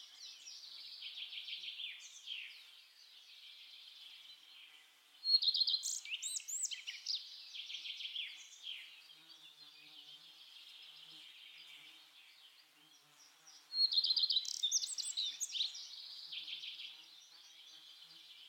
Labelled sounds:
Common Redstart (Phoenicurus phoenicurus)
- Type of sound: song